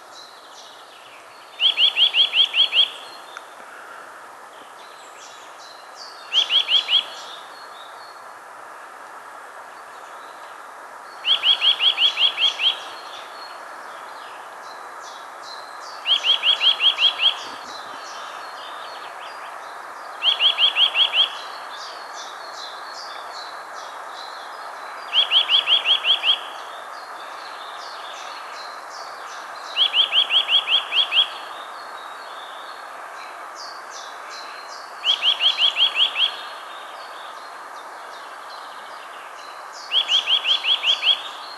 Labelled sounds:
Eurasian Nuthatch (Sitta europaea)
- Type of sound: song